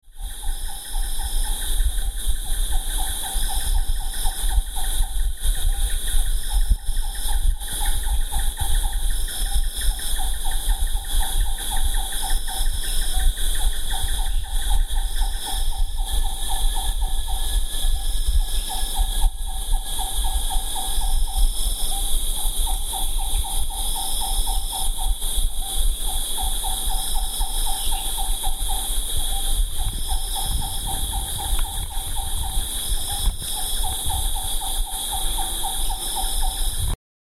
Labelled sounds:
Mountain Barbet (Psilopogon monticola)
- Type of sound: call
- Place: Mahua Waterfall, Tambunan, Sabah, Malaysia
- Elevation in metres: 1400
- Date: 2013-11-24 13:00
- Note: Moutain Barbet and Bornean Barbet calling simultaneously on this one. Note that this recording and others on Xenocanto disagree with the description in Myers' Birds of Borneo (2009 ed), as do my field observations: The 'hiccup call that breaks the stream of contant notes can occur as frequently as every 4-5 notes, more commonly every 10-20 notes, rarely every 19-21 notes as described by Myers. The Bornean Barbet is the other clear call, rapid and regular, sounding more like a cicada than a bird